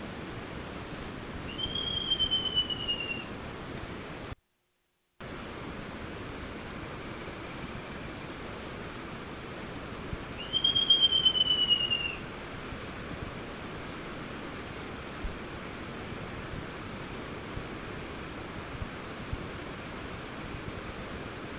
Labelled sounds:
Slaty-crowned Antpitta (Grallaricula nana)
- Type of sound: song